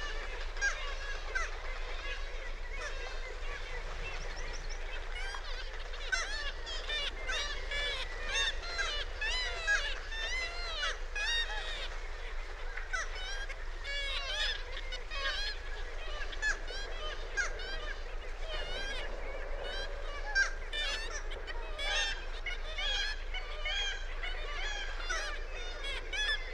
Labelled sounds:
Black-legged Kittiwake (Rissa tridactyla)
- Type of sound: call